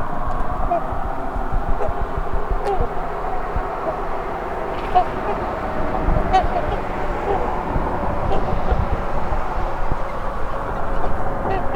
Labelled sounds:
Trumpeter Swan (Cygnus buccinator)
- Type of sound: Wing sounds of a pair landing at about 40 seconds. Some wind and traffic noise